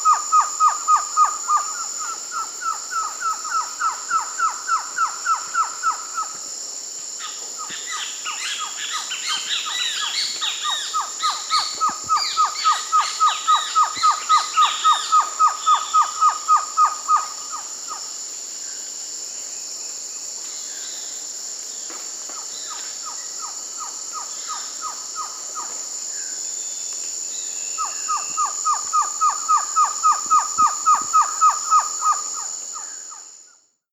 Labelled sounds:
Green-backed Trogon (Trogon viridis)
- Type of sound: song